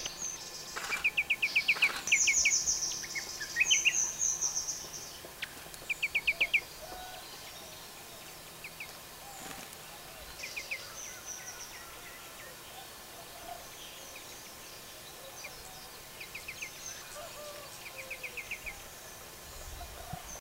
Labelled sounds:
Archbold's Newtonia (Newtonia archboldi)
- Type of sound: song